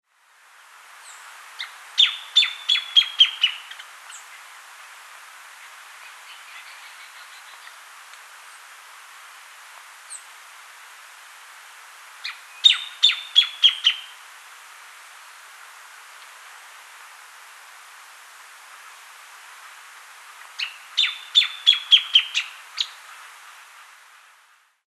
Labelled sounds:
Greater Thornbird (Phacellodomus ruber)
- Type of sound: song
- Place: PN Mburucuya, Corrientes, Argentina
- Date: 1989-09-09